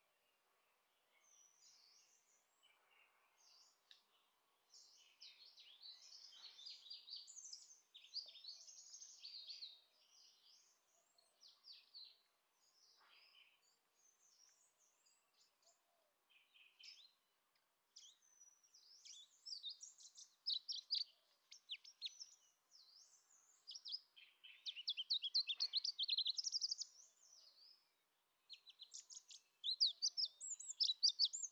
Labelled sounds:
Yellow-browed Warbler (Phylloscopus inornatus)
- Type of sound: song